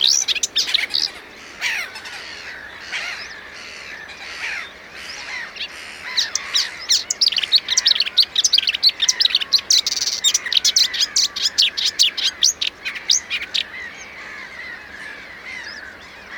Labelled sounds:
Marsh Warbler (Acrocephalus palustris)
- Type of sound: song